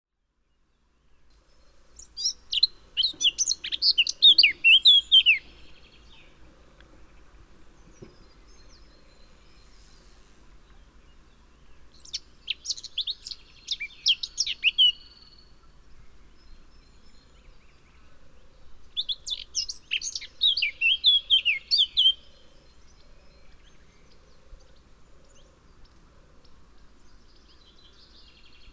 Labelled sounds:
Eurasian Blackcap (Sylvia atricapilla)
- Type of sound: song
- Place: Lumio, Haute-Corse, Corse, France
- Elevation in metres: 200
- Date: 2015-05-31 09:00